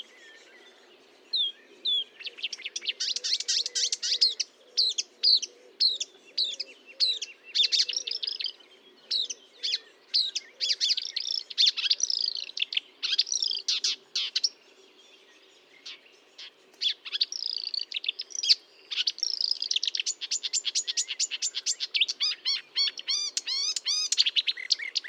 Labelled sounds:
Marsh Warbler (Acrocephalus palustris)
- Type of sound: song